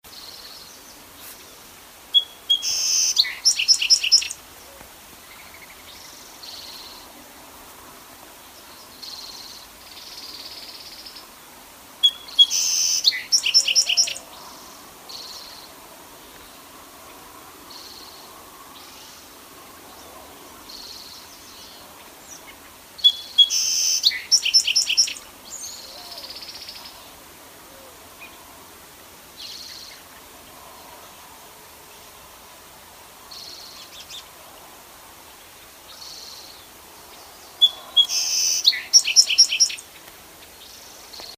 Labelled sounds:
Song Sparrow (Melospiza melodia)
- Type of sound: song
- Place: Mason Valley Wildlife Management Area, Lyon County, Nevada, United States
- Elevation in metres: 1300
- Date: 2016-07-05 08:00